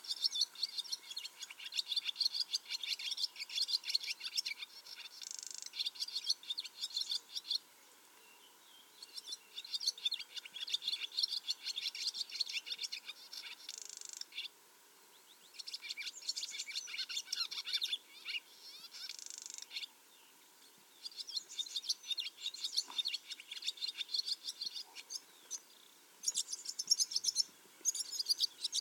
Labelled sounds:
Barn Swallow (Hirundo rustica)
- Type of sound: song
- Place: Hermeray, Yvelines, Île-de-France, France
- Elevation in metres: 140
- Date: 2021-04-04 09:00